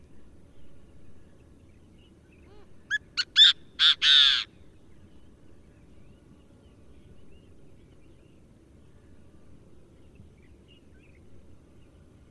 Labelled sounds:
Chinese Francolin (Francolinus pintadeanus)
- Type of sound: song
- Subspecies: pintadeanus
- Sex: male
- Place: Sha Lo Tung, Tai Po, New Territories, Hong Kong, China
- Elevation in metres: 170
- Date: 2004-03-07 09:00